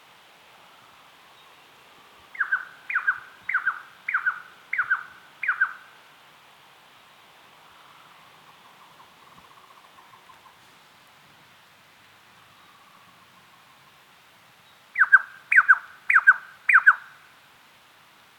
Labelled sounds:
Yellow-throated Honeyeater (Nesoptilotis flavicollis)
- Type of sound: call